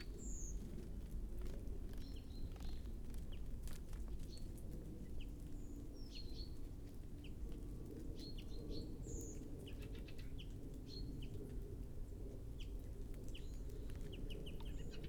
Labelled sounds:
Common Chaffinch (Fringilla coelebs)
- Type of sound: call